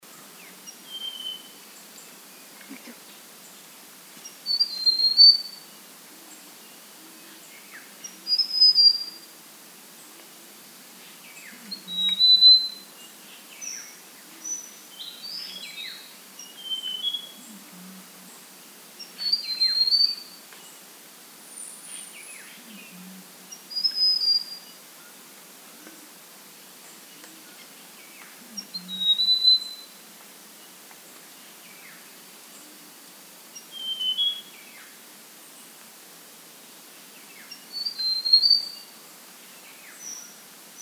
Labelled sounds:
Mountain Tailorbird (Phyllergates cucullatus)
- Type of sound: song
- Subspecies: riedeli
- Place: Gunung Ambang, Sulawesi, Indonesia
- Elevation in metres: 1300
- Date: 2014-08-18 07:36
- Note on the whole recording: Probably same bird as XC194148